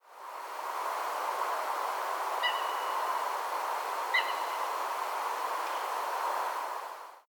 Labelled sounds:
Eurasian Coot (Fulica atra)
- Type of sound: nocturnal flight call
- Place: Stockholm, Stockholm Municipality, Stockholms län, Sweden
- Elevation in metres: 40
- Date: 2020-05-20 23:30